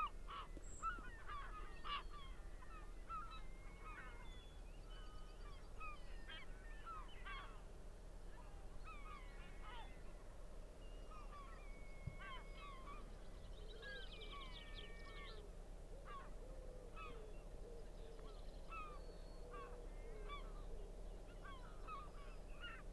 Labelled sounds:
European Herring Gull (Larus argentatus)